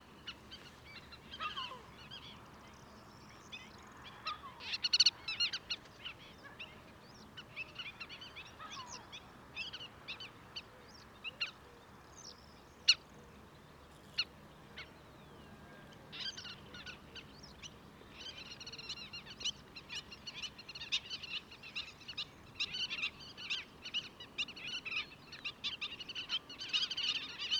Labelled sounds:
Collared Pratincole (Glareola pratincola)
- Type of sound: call, flight call
- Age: adult
- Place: La Janda (near El Cañal), Cádiz, Andalucía, Spain
- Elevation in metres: 10
- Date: 2022-03-25 13:30
- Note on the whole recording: Big flock flying over the marshes. Background: Himantopus himantopus